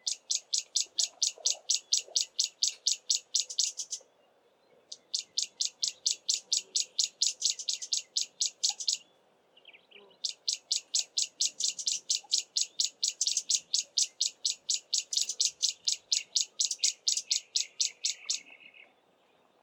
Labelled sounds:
Tawny-flanked Prinia (Prinia subflava)